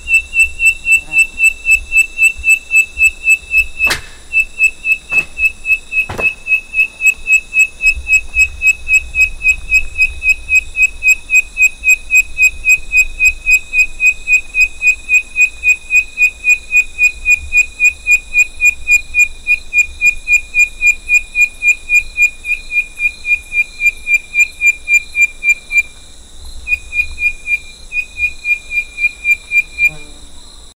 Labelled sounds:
Olive-green Camaroptera (Camaroptera chloronota)
- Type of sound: song